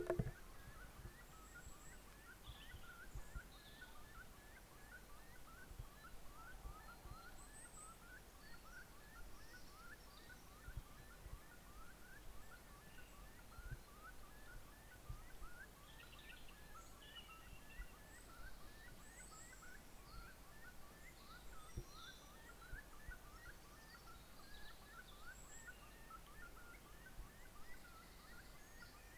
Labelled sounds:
Eurasian Curlew (Numenius arquata)
- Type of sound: call, song
- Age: adult
- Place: Kinloch, Isle of Rum, Scotland, United Kingdom
- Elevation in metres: 20
- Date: 2021-04-14 08:13